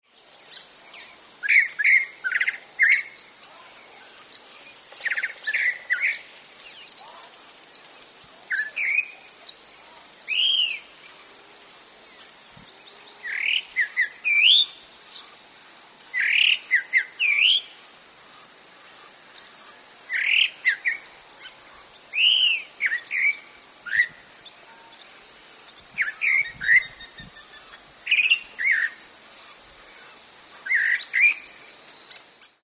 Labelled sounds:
Tropical Mockingbird (Mimus gilvus)
- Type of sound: song
- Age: adult
- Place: Reserva Natural Cauquitá, Colombia
- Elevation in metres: 1100
- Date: 2019-09-09 08:00